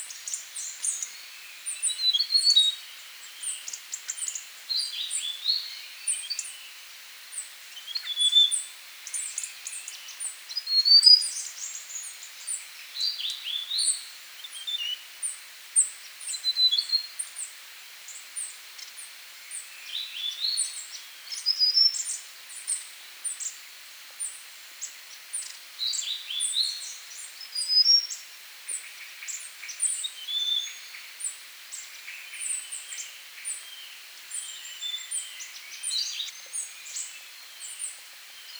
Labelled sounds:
Mountain Tailorbird (Phyllergates cucullatus)
- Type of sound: song